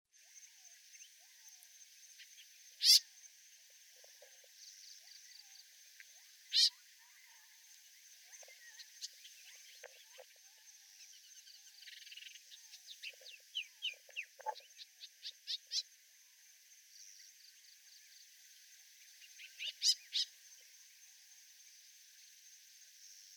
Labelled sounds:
Ashy Woodswallow (Artamus fuscus)
- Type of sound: call
- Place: Khao Yai National Park, Nakhon Ratchasima, Thailand
- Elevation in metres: 750
- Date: 2017-07-21 05:48
- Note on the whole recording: NR done with Spectralayerss